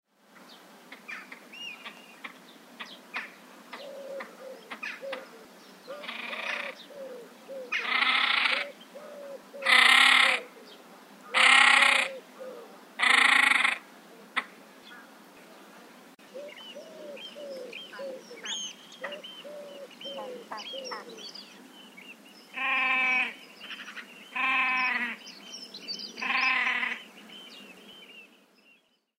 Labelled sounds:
Great Crested Grebe (Podiceps cristatus)
- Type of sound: call
- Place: Buytenpark dgp, Zoetermeer, ZH, Netherlands
- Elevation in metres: -5
- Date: 2012-03-06 10:00
- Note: Contact calls by two partners passing by individually on their way to another part of the territory. Minimum recording distance to the first bird c. 5m. [52.077, 4.455]